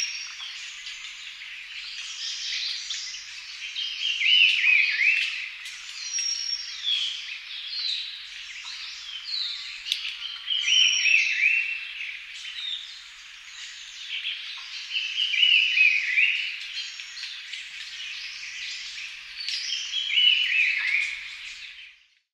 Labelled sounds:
Brown-cheeked Fulvetta (Alcippe poioicephala)
- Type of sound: song